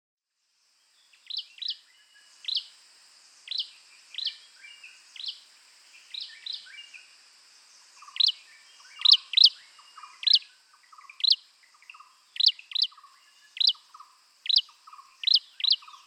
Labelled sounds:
Dark-necked Tailorbird (Orthotomus atrogularis)
- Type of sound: song
- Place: Base of new road to Fraser's Hill. The Gap, Pahang, Malaysia
- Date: 2014-05-28 09:15